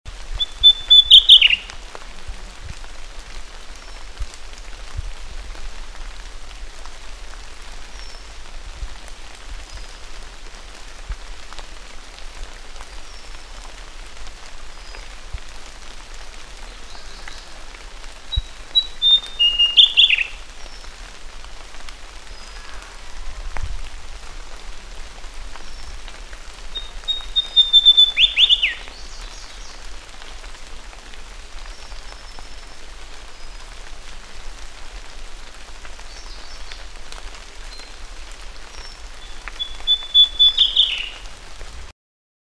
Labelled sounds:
Grey-bellied Tesia (Tesia cyaniventer)
- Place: Nobding, Bhutan
- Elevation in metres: 2800
- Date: 2010-01-05